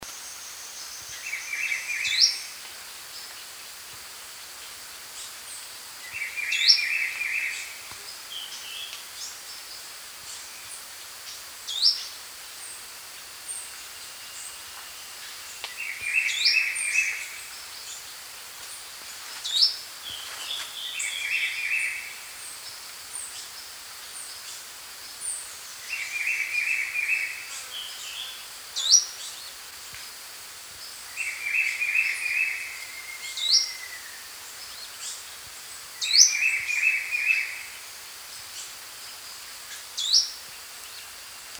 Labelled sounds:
Plain Xenops (Xenops minutus)
- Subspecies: ridgwayi